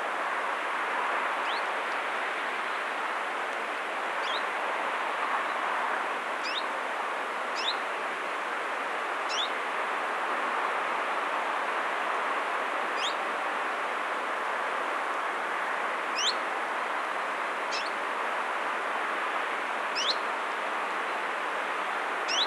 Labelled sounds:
Common Chiffchaff (Phylloscopus collybita)
- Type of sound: call